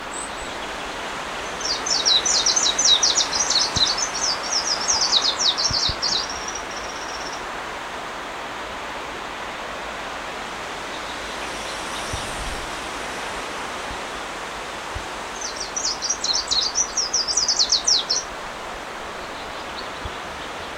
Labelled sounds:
Greenish Warbler (Phylloscopus trochiloides)
- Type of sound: song
- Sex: male
- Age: adult
- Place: Rømø Kirkeby, Denmark
- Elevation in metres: 10
- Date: 2023-07-02 08:38
- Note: Strong wind. Amplification and noise reduction done using Audacity